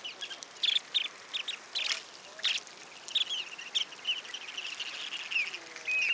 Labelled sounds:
Curlew Sandpiper (Calidris ferruginea)
- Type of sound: flight call
- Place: Île-de-Sein, Finistère, Bretagne, France
- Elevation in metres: 0
- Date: 2020-09-08 08:00